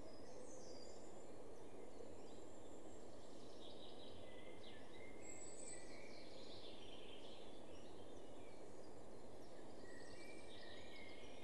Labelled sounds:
Common Wood Pigeon (Columba palumbus)
- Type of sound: song